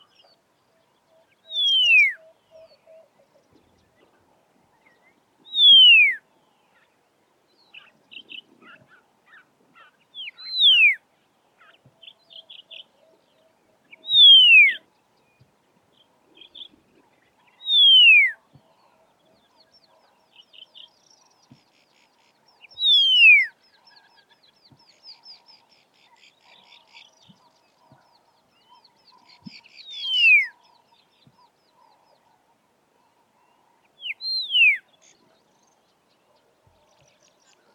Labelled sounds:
Karoo Long-billed Lark (Certhilauda subcoronata)
- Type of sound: call, dawn song
- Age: adult
- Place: Aberdeen Plain (near Noagashoogte), Western District, Eastern Cape, South Africa
- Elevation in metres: 480
- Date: 2022-08-10 07:00
- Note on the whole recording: Lark heard calling in the dawn chorus from an open Karoo plain about half an hour before sunrise in late winter